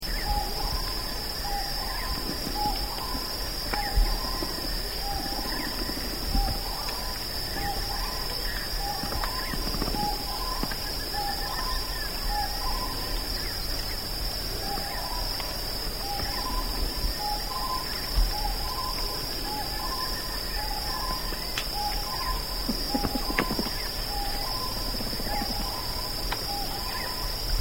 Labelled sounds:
Starred Wood Quail (Odontophorus stellatus)
- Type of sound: song
- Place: Pampa de San Lorenzo, Riberalta, Beni, Bolivia
- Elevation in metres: 140
- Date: 1995-06-13 6:05
- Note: ADMIN: ID changed from gujanensis to stellatus on 24/10/2013. Original remark by Sjoerd about the ID as gujanensis : "Certainty: 90%. " At dawn